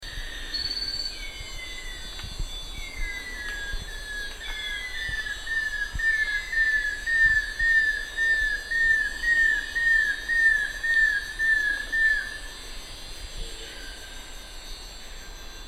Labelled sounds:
Black-throated Antshrike (Frederickena viridis)
- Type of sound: song
- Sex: female, male
- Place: Manaus. INPA tower on ZF-2, Brazil
- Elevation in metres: 110
- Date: 2013-10-23 06:00